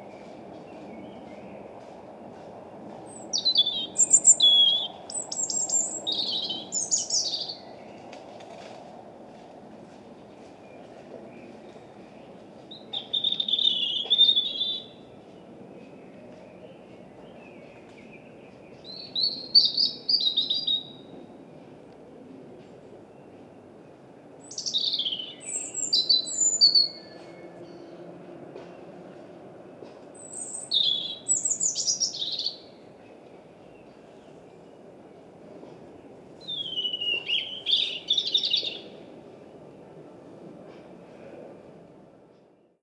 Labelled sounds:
European Robin (Erithacus rubecula)
- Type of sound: song